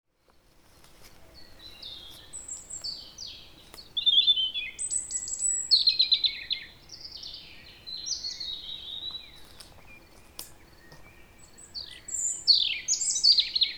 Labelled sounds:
European Robin (Erithacus rubecula)
- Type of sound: song
- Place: Gmina Chorzele, Przasnysz County, mazowieckie, Poland
- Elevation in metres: 190
- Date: 2019-05-25 21:00